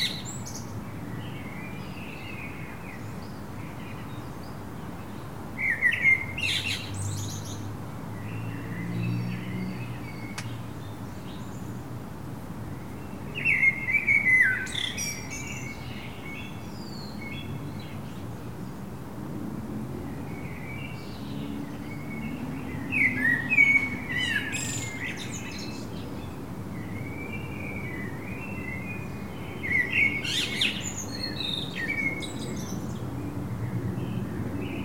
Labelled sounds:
Common Blackbird (Turdus merula)
- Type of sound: song